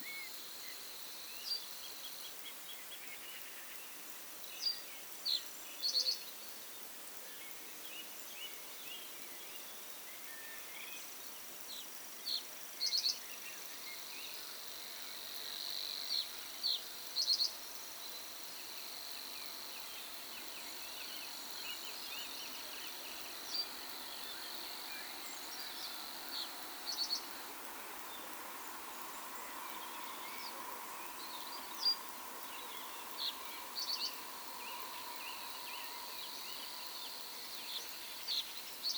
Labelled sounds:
Savi's Warbler (Locustella luscinioides)